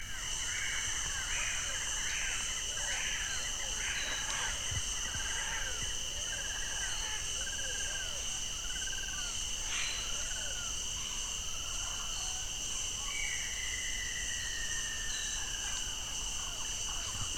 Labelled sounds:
Ash-throated Crake (Mustelirallus albicollis)